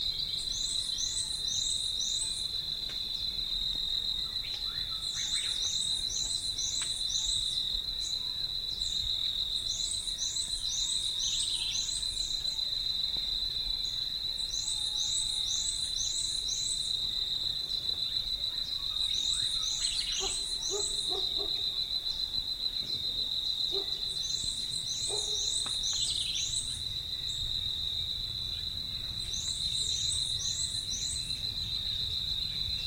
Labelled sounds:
Bananaquit (Coereba flaveola)
- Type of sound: song
- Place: Tena, Laguna de pedro palo, Cundinamarca, Colombia
- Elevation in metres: 2000
- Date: 2005-08-22 6:25